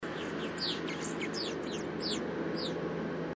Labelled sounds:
Brandt's Mountain Finch (Leucosticte brandti)
- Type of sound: call
- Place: Er La pass, Qinghai, China
- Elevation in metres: 4300
- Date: 2017-07-02 08:00